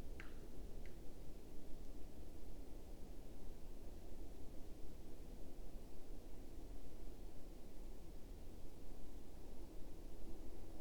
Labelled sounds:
Great Grey Owl (Strix nebulosa)
- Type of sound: song